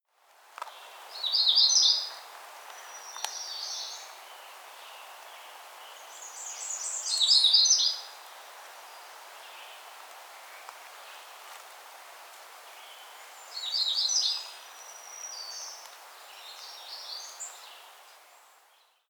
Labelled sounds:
Magnolia Warbler (Setophaga magnolia)
- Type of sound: song
- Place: Locust Spring, Blue Grass, Highland County, Virginia, United States
- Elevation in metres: 1100
- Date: 2017-06-03 09:30
- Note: Field Number: VA2017 JRS 52; canopy of pine stand; same individual as XC501243